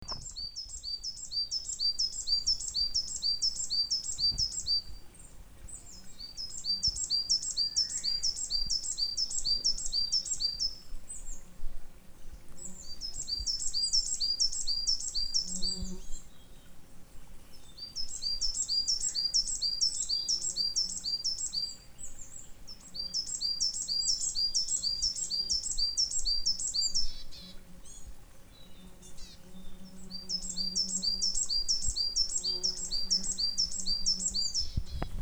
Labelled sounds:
Coal Tit (Periparus ater)
- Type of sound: song
- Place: Kōshū-shi, Yamanashi-ken, Japan
- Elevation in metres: 1500
- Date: 2014-05-25 09:00